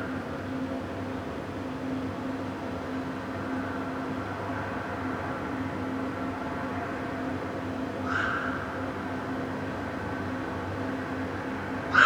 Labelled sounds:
Black-crowned Night Heron (Nycticorax nycticorax)